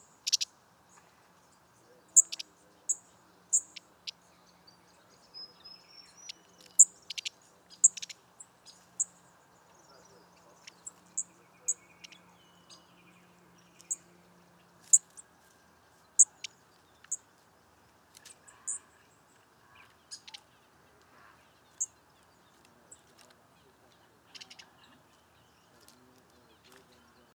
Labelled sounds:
Tasmanian Scrubwren (Sericornis humilis)
- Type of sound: call